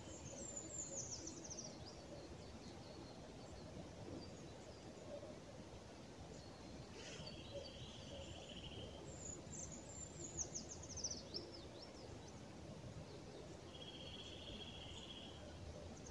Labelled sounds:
Eurasian Treecreeper (Certhia familiaris)